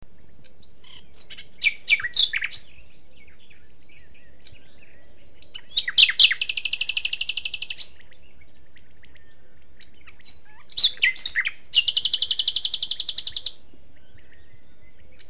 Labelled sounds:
Common Nightingale (Luscinia megarhynchos)
- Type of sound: call, song
- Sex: male
- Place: Tisza River foodplain (willow-poplar groves), Zalkod, Borsod-Abaúj-Zemplén, Hungary
- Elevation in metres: 100
- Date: 2003-06-04 03:50
- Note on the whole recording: The original WAV compressed to MP3 (192kbps). There is no additional noise filtering